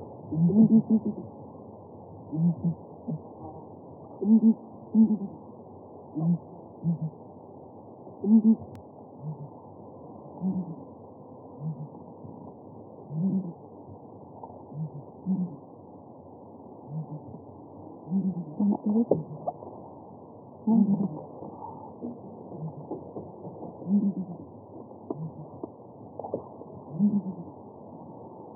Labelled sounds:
Southern Ground Hornbill (Bucorvus leadbeateri)
- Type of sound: call